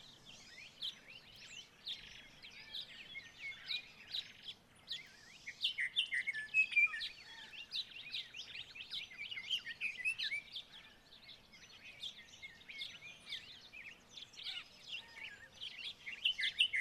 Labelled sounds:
Scott's Oriole (Icterus parisorum)